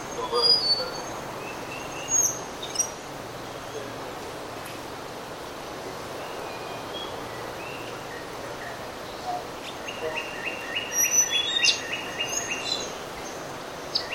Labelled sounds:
Palawan Blue Flycatcher (Cyornis lemprieri)
- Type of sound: song
- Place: Sabang, Palawan, Philippines
- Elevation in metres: 110
- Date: 2015-01-30 10:00